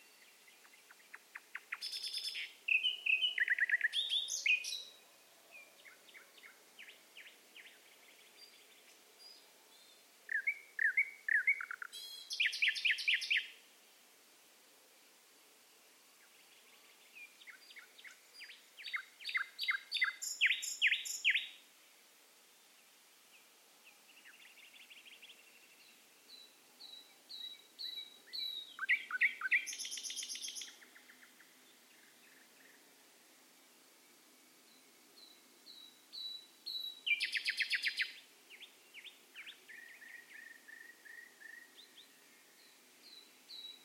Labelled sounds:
Common Nightingale (Luscinia megarhynchos)
- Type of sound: song